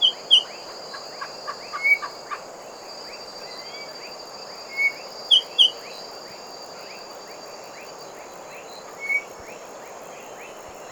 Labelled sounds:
Yellow Oriole (Icterus nigrogularis)
- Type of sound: song